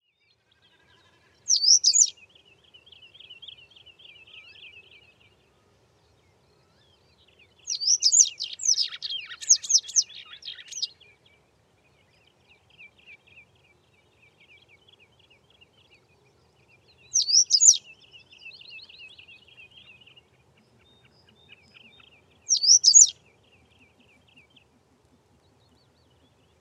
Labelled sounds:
Citrine Wagtail (Motacilla citreola)
- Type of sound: song
- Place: Storavan, Stöcke, Umeå Municipality, Västerbottens län, Sweden
- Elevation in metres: 10
- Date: 2023-05-30 04:00